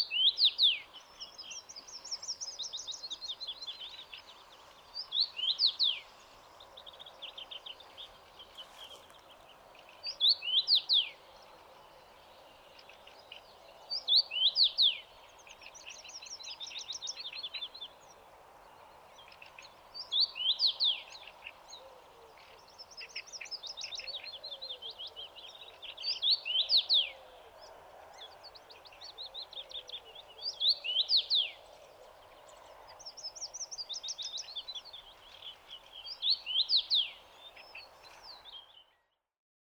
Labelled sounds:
Common Rosefinch (Carpodacus erythrinus)
- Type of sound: song